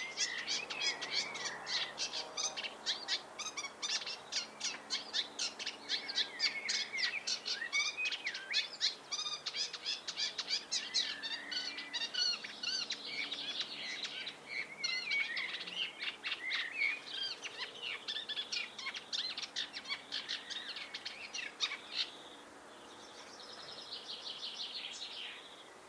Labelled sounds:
Eurasian Reed Warbler (Acrocephalus scirpaceus)
- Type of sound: song